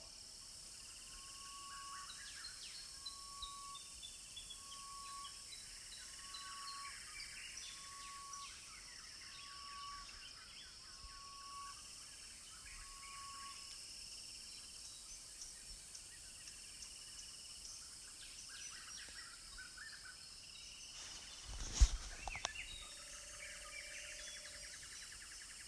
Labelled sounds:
Green-breasted Bushshrike (Malaconotus gladiator)
- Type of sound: song
- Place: Bakossi NP--Kodmin Forest, Cameroon
- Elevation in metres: 1400
- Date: 2017-12-07 10:30
- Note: Bird singing from the canopy of submontane forest. We saw it in between bouts flying between the treetops and even skylarking